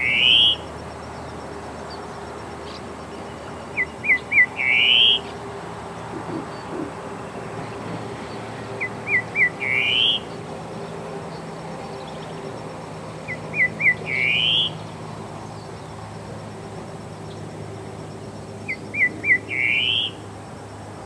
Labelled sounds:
Blue-grey Saltator (Saltator coerulescens)
- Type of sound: song